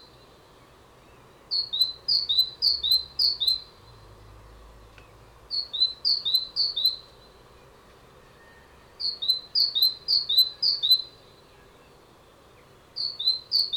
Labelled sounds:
Great Tit (Parus major)
- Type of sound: call